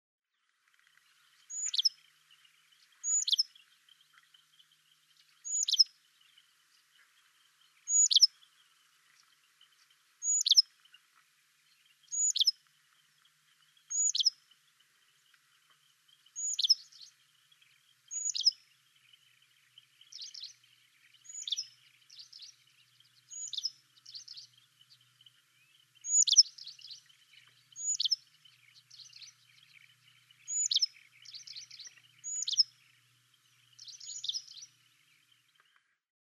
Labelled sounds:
Yellow-breasted Pipit (Anthus chloris)
- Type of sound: display flight
- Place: Dullstroom area, Mpumalanga, South Africa
- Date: 2013-02-15 07:00